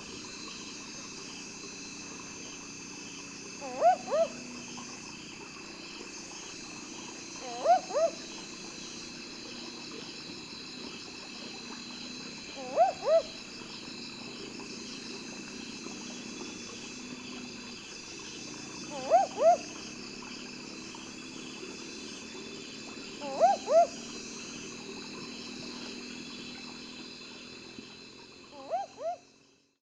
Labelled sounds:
Barking Owl (Ninox connivens)
- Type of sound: song